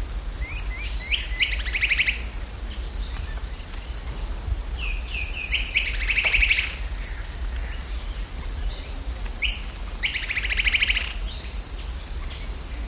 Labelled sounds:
Brown-rumped Foliage-gleaner (Automolus melanopezus)
- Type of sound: song